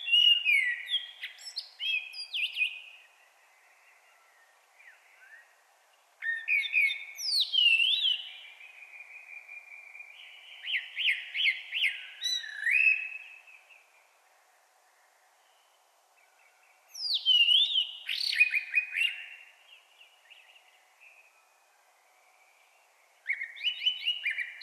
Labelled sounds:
Chinese Blackbird (Turdus mandarinus)